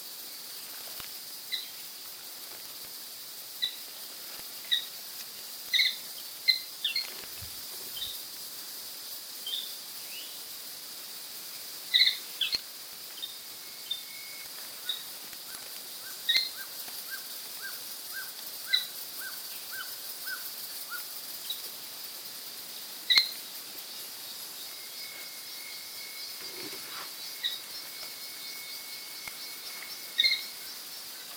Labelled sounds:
White-bellied Tody-Tyrant (Hemitriccus griseipectus)
- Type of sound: song